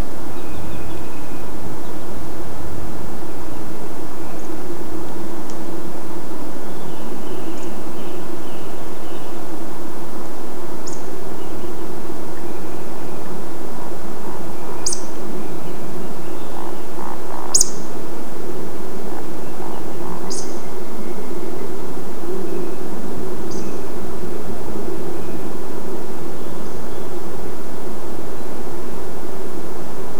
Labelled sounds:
Eurasian Woodcock (Scolopax rusticola)
- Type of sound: flight call, nocturnal flight call, roding call
- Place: Comologno, Onsernone, Locarno District, Ticino, Switzerland
- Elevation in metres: 1600
- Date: 2019-05-22 04:00